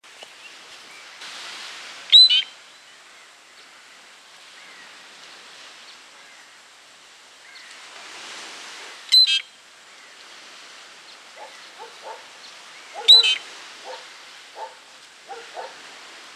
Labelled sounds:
Fork-tailed Drongo (Dicrurus adsimilis)
- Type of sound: call
- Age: adult
- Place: Watamu, Turtle Bay, Coastal Bush and gardens, Kenya
- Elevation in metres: 10
- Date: 2020-03-02 07:56
- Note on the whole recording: Perched on a dead tree. Species common in the area at this time